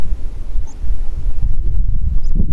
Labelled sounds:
Northern Raven (Corvus corax)
- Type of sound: flight call
- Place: Castelre, Baarle-Nassau, Noord-Brabant, Netherlands
- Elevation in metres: 20
- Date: 2020-10-26 10:00